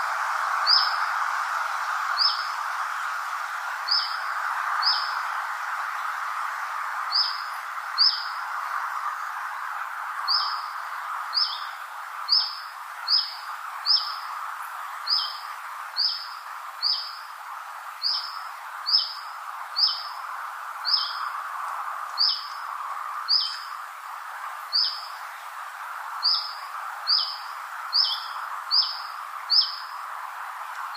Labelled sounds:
Common Chiffchaff (Phylloscopus collybita)
- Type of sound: call